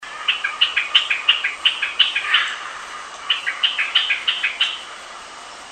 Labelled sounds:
Stripe-faced Greenbul (Arizelocichla striifacies)
- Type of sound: song
- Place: Taita Hills, Chawia Forest, Kenya
- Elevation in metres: 1600
- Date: 2012-01-10